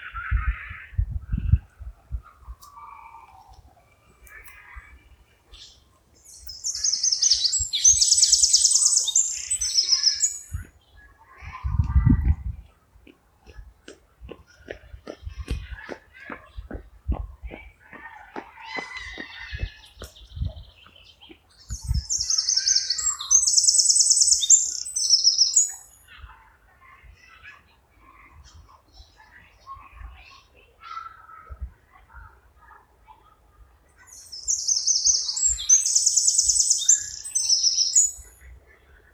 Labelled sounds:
Eurasian Blue Tit (Cyanistes caeruleus)
- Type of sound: song